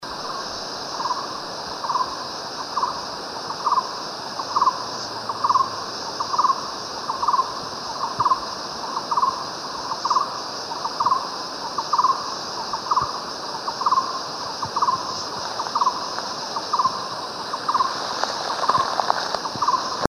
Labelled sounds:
Black-browed Barbet (Psilopogon oorti)
- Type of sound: song
- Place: Genting Highlands, Bentong, Selangor, Malaysia
- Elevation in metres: 1700
- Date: 2013-07-02